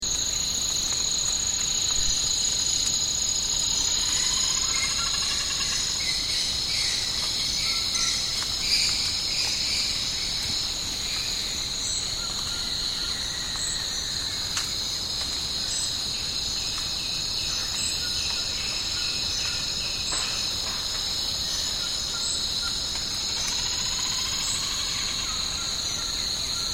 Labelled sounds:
Peruvian Recurvebill (Syndactyla ucayalae)
- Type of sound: song
- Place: Sachavacayoc Lodge, Tambopata, Peru
- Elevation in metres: 270
- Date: 2003-10-06 7:20